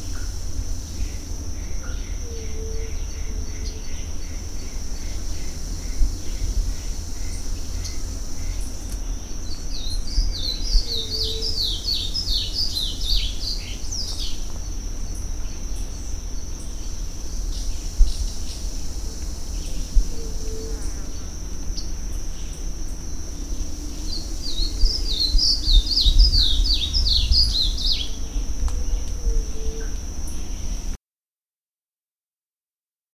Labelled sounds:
Rose-bellied Bunting (Passerina rositae)
- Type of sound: song